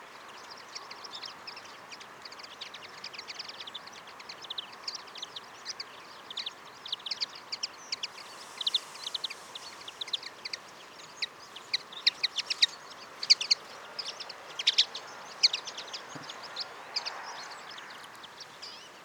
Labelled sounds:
Common Linnet (Linaria cannabina)
- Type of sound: flight call
- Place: Lège-Cap-Ferret, Gironde, Nouvelle-Aquitaine, France
- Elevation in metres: 10
- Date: 2019-10-21 09:00